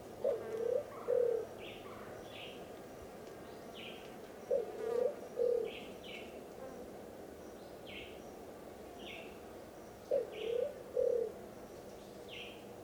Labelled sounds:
White-crowned Pigeon (Patagioenas leucocephala)
- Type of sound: song